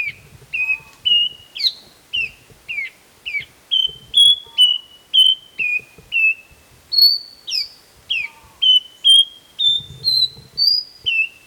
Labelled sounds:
Northern Nightingale-Wren (Microcerculus philomela)
- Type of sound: song